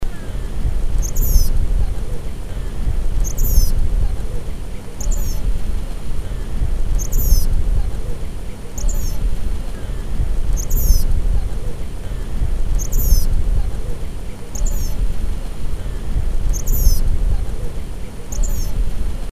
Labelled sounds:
Yellowish Pipit (Anthus lutescens)
- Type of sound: call
- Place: Atami beach - Pontal do Parana - Parana, Brazil
- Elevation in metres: 0
- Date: 2007-02-04 17:59